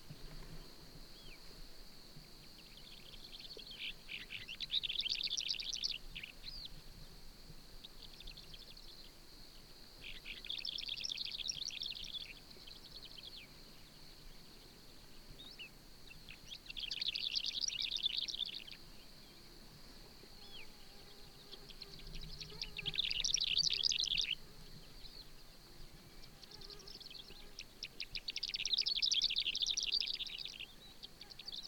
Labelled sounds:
Mediterranean Short-toed Lark (Alaudala rufescens)